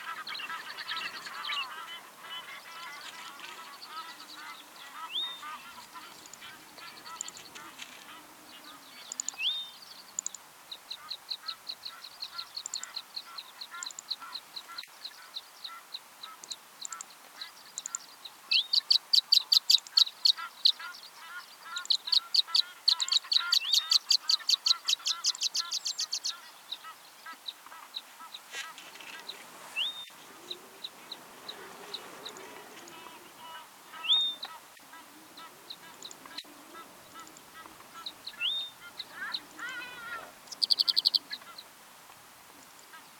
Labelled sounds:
Long-tailed Widowbird (Euplectes progne)
- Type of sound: (mostly trills), call
- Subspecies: delacouri
- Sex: male
- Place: Wakkerstroom "Lark Loop", Pixley Ka Seme Local Municipality, Eastvaal District Council, Mpumalanga, South Africa
- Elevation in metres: 1900
- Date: 2019-11-02 08:32